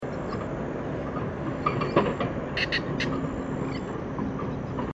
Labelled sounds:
Little Bittern (Ixobrychus minutus)
- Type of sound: call
- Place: Askar Signal Terminus (near Askar), Al-Muḥāfaẓat al-Janūbīyah, Bahrain
- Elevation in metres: 0
- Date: 2021-04-07 16:30